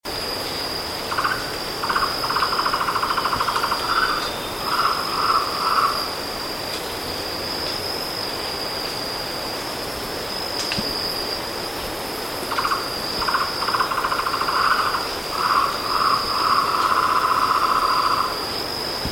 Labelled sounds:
Flame-fronted Barbet (Psilopogon armillaris)
- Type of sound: call
- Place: Gede Pangrango National Park, West Java Province, Java, Indonesia
- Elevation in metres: 1700
- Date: 2015-03-20 15:00